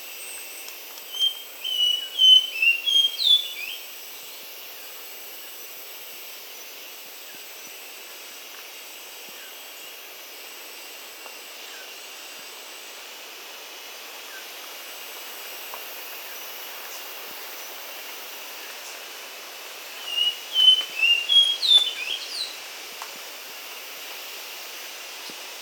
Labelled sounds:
Blue-black Grosbeak (Cyanoloxia cyanoides)
- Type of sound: song
- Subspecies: cyanoides
- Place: Corregimiento de Cristóbal, Colón, Provincia de Colón, Panama
- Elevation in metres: 110
- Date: 2019-02-13 07:00